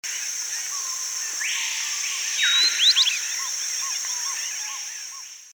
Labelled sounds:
Long-tailed Tyrant (Colonia colonus)
- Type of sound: call
- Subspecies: colonus
- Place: Cristalino Jungle Lodge, MT, Brazil
- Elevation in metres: 260
- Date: 2003-04-04 07:44
- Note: ssp. presumed from location. Terra firme forest. Recorded from tower